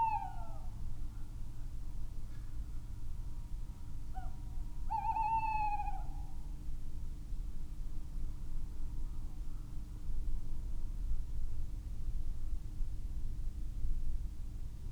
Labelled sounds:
Tawny Owl (Strix aluco)